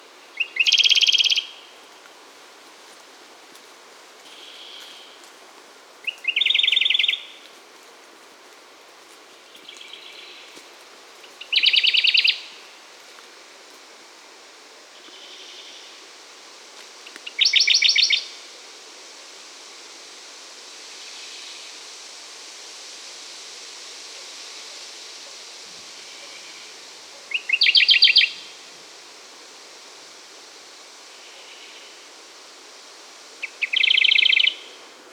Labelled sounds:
Radde's Warbler (Phylloscopus schwarzi)
- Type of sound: song
- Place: Irkutsky District, Irkutsk Oblast, Russian Federation
- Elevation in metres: 550
- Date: 2019-06-28 12:00